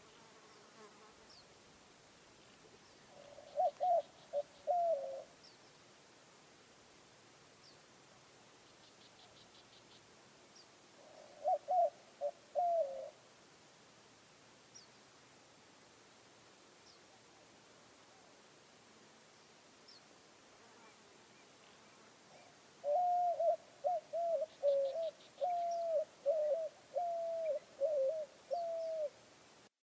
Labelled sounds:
White-winged Dove (Zenaida asiatica)
- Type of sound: song